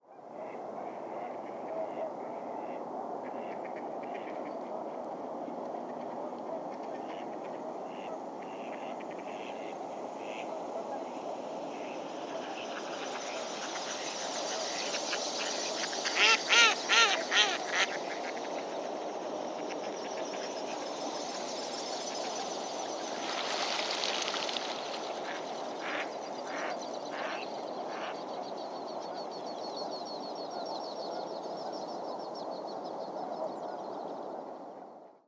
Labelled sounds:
Mallard (Anas platyrhynchos)
- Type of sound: call
- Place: Stora Tuvan, Umeå, Västerbottens län, Sweden
- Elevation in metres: 0
- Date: 2018-11-13 07:30